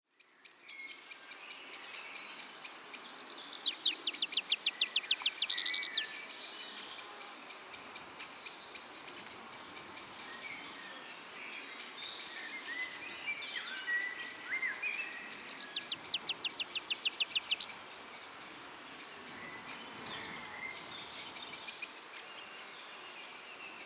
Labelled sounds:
Tree Pipit (Anthus trivialis)
- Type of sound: song
- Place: Naturpark Stromberg-Heuchelberg, Baden-Württemberg, Germany
- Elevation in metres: 380
- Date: 2015-05-31
- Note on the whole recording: Singing from top of a tree, every now and then taking off and singing in flight. Noon